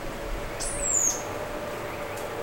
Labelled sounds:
Scale-feathered Malkoha (Dasylophus cumingi)
- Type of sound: call
- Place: Angono, Rizal, Calabarzon, Philippines
- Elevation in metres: 10
- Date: 2014-03-16 14:30
- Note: Heard only, en route to Angono at a place called "Falcon Crest", in forest along road